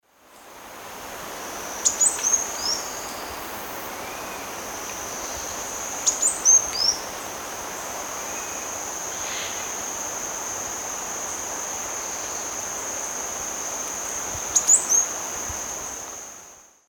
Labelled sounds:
White-winged Tanager (Piranga leucoptera)
- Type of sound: song
- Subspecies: ardens
- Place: Pichincha: Mindo area, Ecuador
- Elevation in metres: 1400